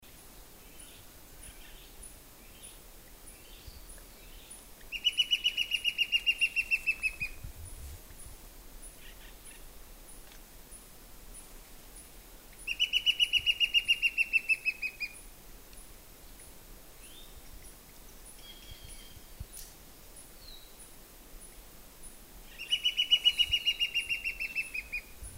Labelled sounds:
East Amazonian Fire-eye (Pyriglena leuconota)
- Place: La Argentina.Vereda.Quebrada Negra. Huila., Colombia
- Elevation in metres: 2050
- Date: 2010-03-28 15:40
- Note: Ants swarm, at least 5 birds